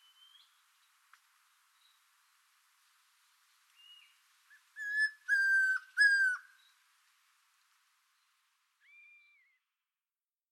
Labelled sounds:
Chestnut-crowned Antpitta (Grallaria ruficapilla)
- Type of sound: song